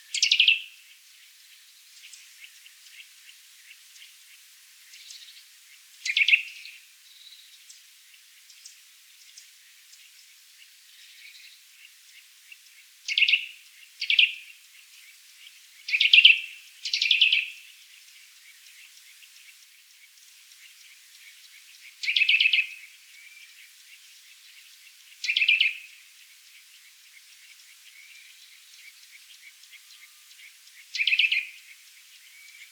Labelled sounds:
Eurasian Nuthatch (Sitta europaea)
- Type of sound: alarm call